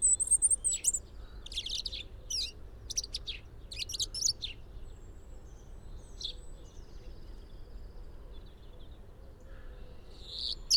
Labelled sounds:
European Robin (Erithacus rubecula)
- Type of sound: song